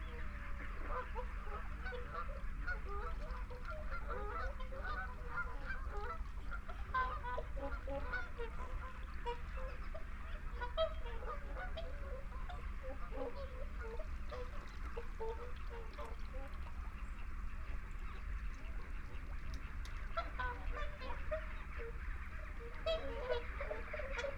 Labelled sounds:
Whooper Swan (Cygnus cygnus)